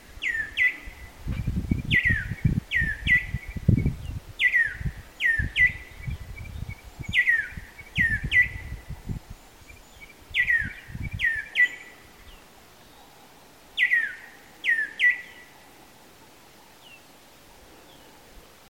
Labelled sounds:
African Emerald Cuckoo (Chrysococcyx cupreus)
- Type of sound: song
- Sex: male
- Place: Choma, Southern, Zambia
- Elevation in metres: 1300
- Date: 2015-01-30 09:00
- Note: Song of male from within a tall tree